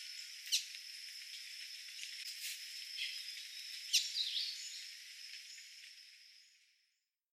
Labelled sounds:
White-shouldered Tanager (Loriotus luctuosus)
- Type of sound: call
- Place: Un Poco del Choco, Pichincha, Ecuador
- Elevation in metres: 1200
- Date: 2015-02-10 10:00